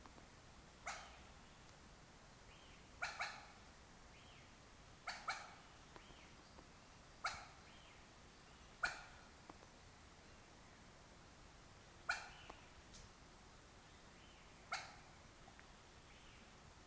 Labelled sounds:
Black-throated Huet-huet (Pteroptochos tarnii)
- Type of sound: call
- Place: Chile Parque Nacional Nahuelbuta, Region IX, Chile
- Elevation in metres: 1175
- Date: 2011-11-14 8:05